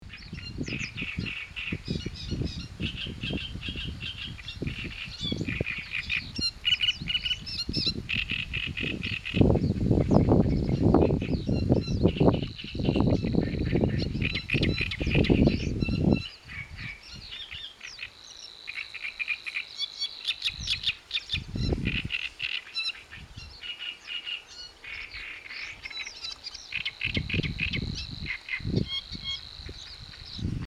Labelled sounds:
Great Reed Warbler (Acrocephalus arundinaceus)
- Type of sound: song
- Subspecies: arundinaceus
- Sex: male
- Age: adult
- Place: Toky, Pidvolochys'kyi district, Ternopil's'ka oblast, Ukraine
- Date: 2020-06-07 20:34